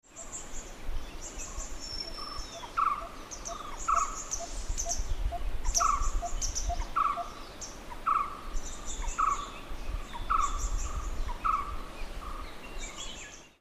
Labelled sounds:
Grey Wagtail (Motacilla cinerea)
- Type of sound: flight call
- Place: Pothumedu, Munnar, Kerala, India
- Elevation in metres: 1500